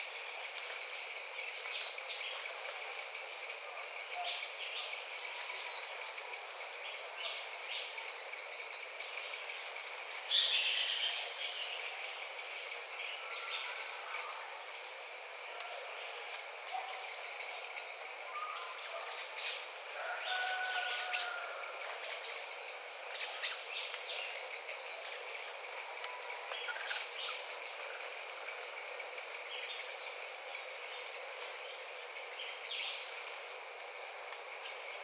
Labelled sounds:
Hispaniolan Woodpecker (Melanerpes striatus)
- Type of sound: call
- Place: Los Limones, Dominican Republic
- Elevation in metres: 280
- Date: 2014-09-29 09:00